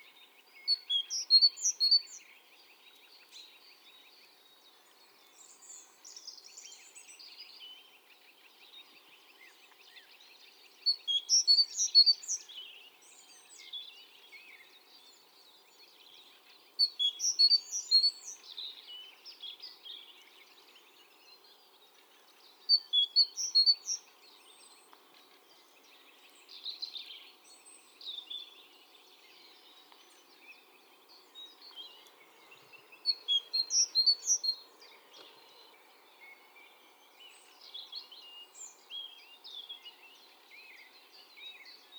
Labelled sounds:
Great Tit (Parus major)
- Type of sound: song